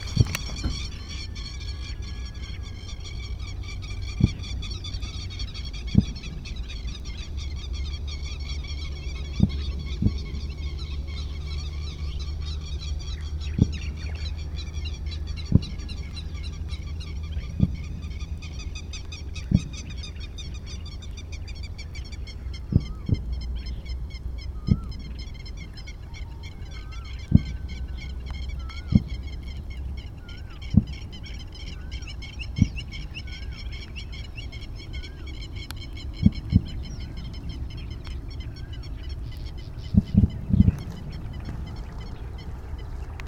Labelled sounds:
Grey-headed Lapwing (Vanellus cinereus)
- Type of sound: alarm call
- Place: Xinyang Shi, Henan Sheng, China
- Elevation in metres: 80
- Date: 2017-05-01 10:30
- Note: Three different birds calling over the reservoir